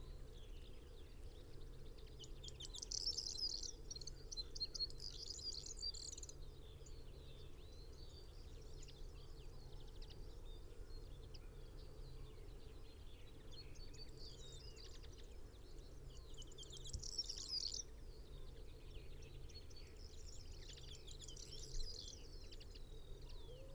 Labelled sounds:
Corn Bunting (Emberiza calandra)
- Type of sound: song